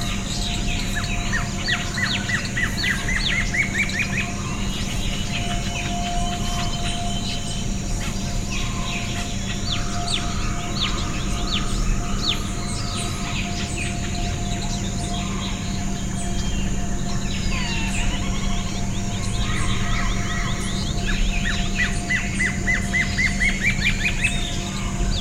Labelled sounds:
Black-crested Antshrike (Sakesphorus canadensis)